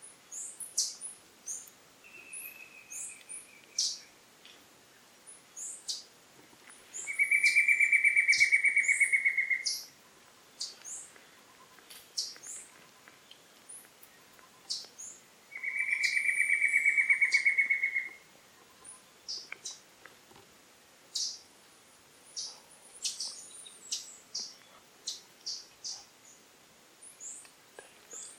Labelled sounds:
Paradise Tanager (Tangara chilensis)
- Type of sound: call, song
- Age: adult
- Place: Sinop, Cascalheiras - Mato Grosso, Brazil
- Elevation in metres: 340
- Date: 2022-09-18 8:21
- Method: in the hand